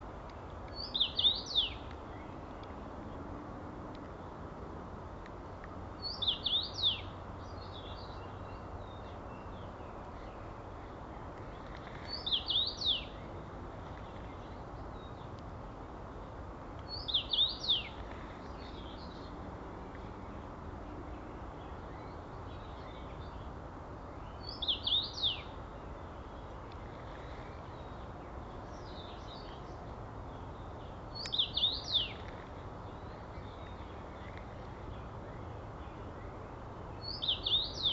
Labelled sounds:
Common Rosefinch (Carpodacus erythrinus)
- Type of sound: song
- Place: Russian Federation Cheboksary, gorod Cheboksary, Chuvashia, Russian Federation
- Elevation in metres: 170
- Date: 2013-06-19 14:00